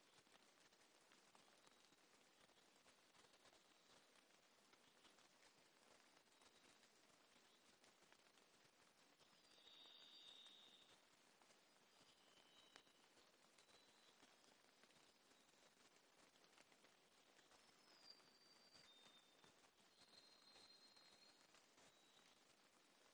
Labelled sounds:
Varied Thrush (Ixoreus naevius)
- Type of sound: song